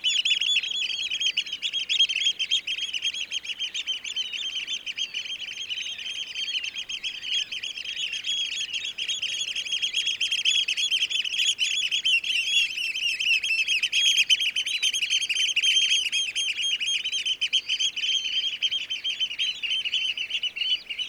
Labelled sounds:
Eurasian Oystercatcher (Haematopus ostralegus)